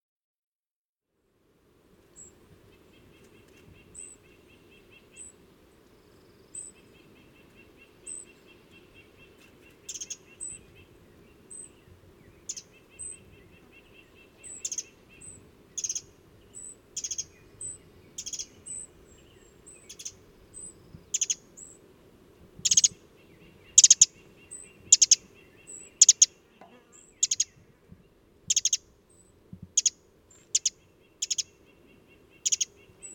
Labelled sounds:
Pacific Wren (Troglodytes pacificus)
- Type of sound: call
- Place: Fraser-Fort George D (near Prince George), Fraser-Fort George, British Columbia, Canada
- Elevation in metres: 900
- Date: 2018-06-23 12:30
- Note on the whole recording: A family of four Pacific Wren foraging around close to the ground